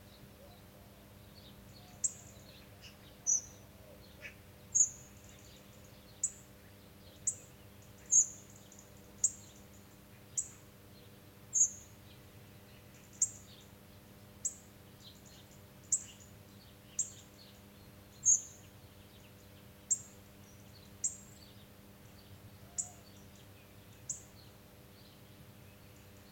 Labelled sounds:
Hawfinch (Coccothraustes coccothraustes)
- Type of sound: song
- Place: Sierra de Cazorla Comarca (near La Iruela), Jaén, Andalucía, Spain
- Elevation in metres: 800
- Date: 2020-03-03 07:30